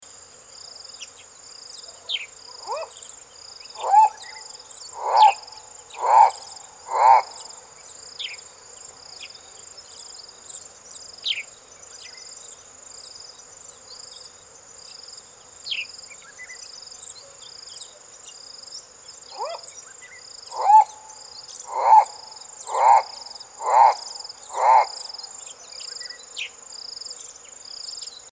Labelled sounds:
Schalow's Turaco (Tauraco schalowi)
- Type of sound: song
- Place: Lazy J Ranch, Lusaka, Zambia
- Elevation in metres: 1300
- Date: 2023-12-23